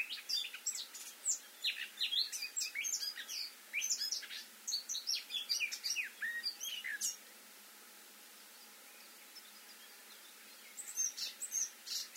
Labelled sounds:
Eurasian Blackcap (Sylvia atricapilla)
- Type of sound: song